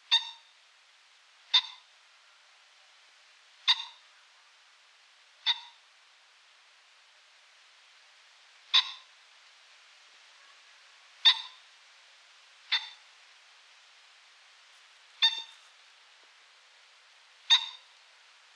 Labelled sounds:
Common Pheasant (Phasianus colchicus)
- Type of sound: call